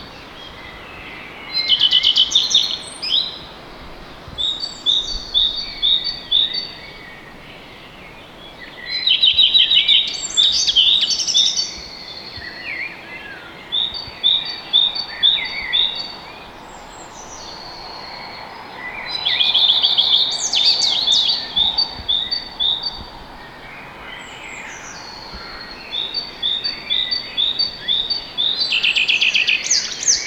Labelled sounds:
Common Redstart (Phoenicurus phoenicurus)